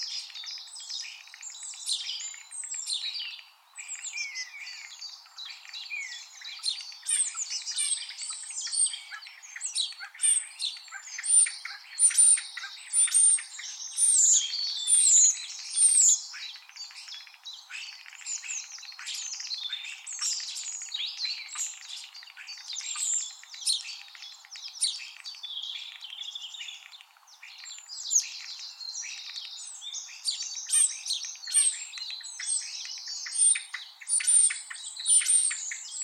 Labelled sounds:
Common Starling (Sturnus vulgaris)